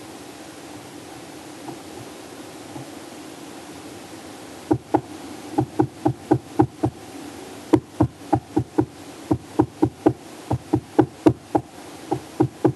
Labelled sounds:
Black Woodpecker (Dryocopus martius)
- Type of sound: drumming